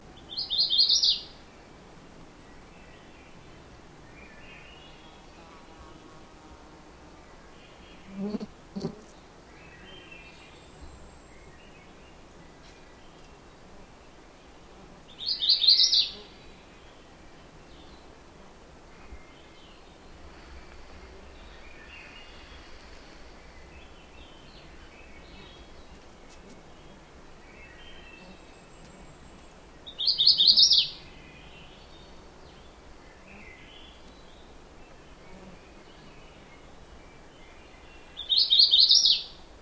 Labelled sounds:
Magnolia Warbler (Setophaga magnolia)
- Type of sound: song
- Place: Jefferson Notch, Coos Co., New Hampshire, United States
- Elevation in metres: 900
- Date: 2017-06-17 19:26
- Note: Recorded in boreal forest along the road near the carpark at the Caps Ridge Trailhead. Equipment: Sony PCM-M10 recorder and a Sennheiser ME67 microphone. Edits: trimmed and normalized to -3 dB